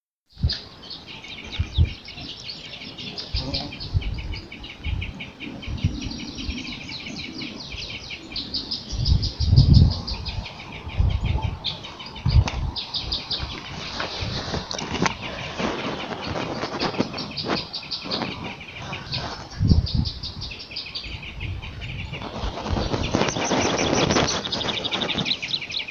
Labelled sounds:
Red Crossbill (Loxia curvirostra)
- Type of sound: song
- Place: Trento, Provincia di Trento, Trentino-Alto Adige, Italy
- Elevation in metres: 1500
- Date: 2019-06-15 11:00